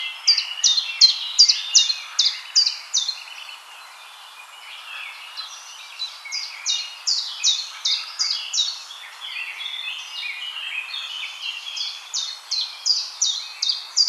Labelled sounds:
Common Chiffchaff (Phylloscopus collybita)
- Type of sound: song
- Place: Augsburg, Stadtwald, near Lech km: 49, 6, Germany
- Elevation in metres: 500
- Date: 2014-07-01 07:30